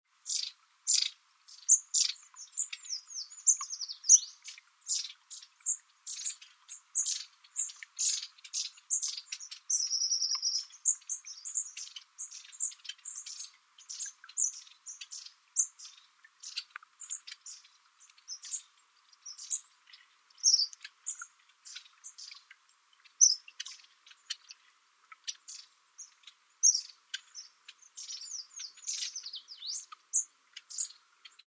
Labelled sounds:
Long-tailed Tit (Aegithalos caudatus)
- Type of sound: call
- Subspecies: europaeus
- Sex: female, male
- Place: Bad Tölz-Wolfratshausen (near Jachenau), Oberbayern, Bayern, Germany
- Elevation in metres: 850
- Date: 2020-02-19 06:00